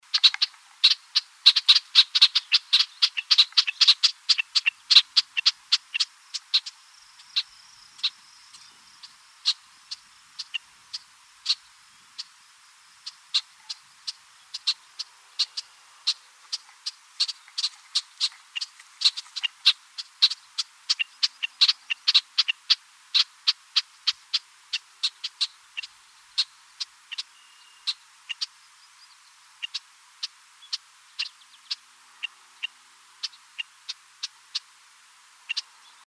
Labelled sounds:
Red-winged Blackbird (Agelaius phoeniceus)
- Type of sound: alarm call
- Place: Indian Springs Metropark, Oakland County, Michigan, United States
- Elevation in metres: 300
- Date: 2016-06-03 09:00
- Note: Same birds as XC392872. Editing: High-pass filter, cutoff frequency 1kHz, some amplification. Equipment: Olympus WS-822 digital recorder with Audio-technica ATR 6550 shotgun